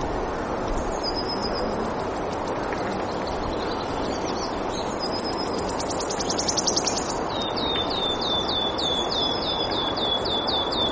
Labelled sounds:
Wood Warbler (Phylloscopus sibilatrix)
- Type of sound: song